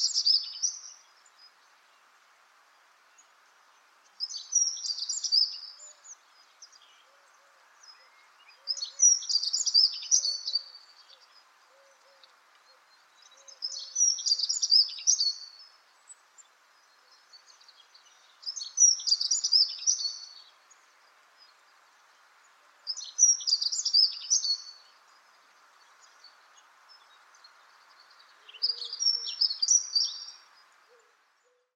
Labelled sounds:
Dunnock (Prunella modularis)
- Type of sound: song